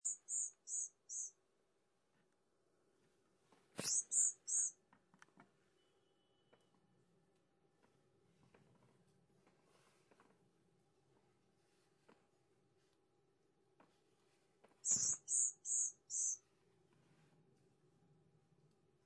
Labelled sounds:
Tristram's Bunting (Emberiza tristrami)
- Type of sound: alarm call
- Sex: male
- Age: adult
- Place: Dongtan Nature Reserve, Chongming Island, Shanghai, China
- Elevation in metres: 0
- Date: 2016-04-21 08:57
- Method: in the hand
- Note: 救助握于手中。